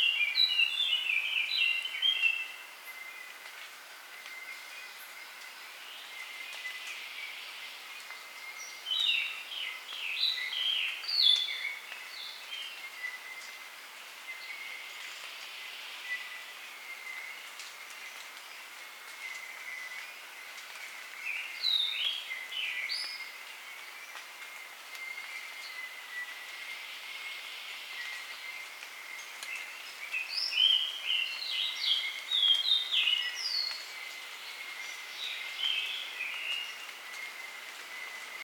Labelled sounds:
Spot-throat (Modulatrix stictigula)
- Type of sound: song